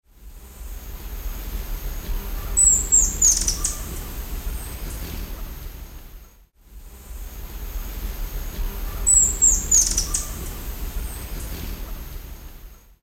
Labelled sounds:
Rufous-tailed Hummingbird (Amazilia tzacatl)
- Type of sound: scold
- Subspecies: jucunda
- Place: Esmeraldas: La Pampa near Cayapas-Mataje Ecological Reserve, Ecuador
- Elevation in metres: 5
- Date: 1999-12-16